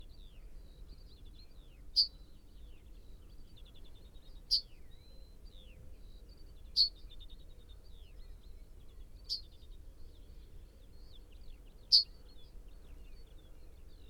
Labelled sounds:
Yellowhammer (Emberiza citrinella)
- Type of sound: call
- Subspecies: citrinella
- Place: Ryedale District (near Helperthorpe), North Yorkshire, England, United Kingdom
- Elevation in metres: 80
- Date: 2018-04-06 05:11